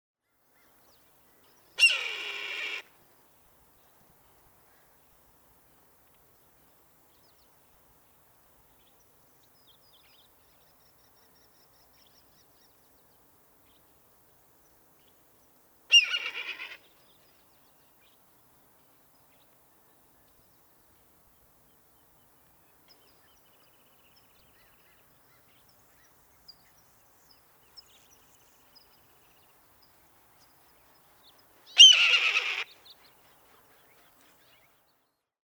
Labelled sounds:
Red-tailed Hawk (Buteo jamaicensis)
- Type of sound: call, flight call
- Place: Monument Rd and nearby trails, Tijuana River Valley, San Diego, California, United States
- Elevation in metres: 10
- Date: 2020-07-18 06:13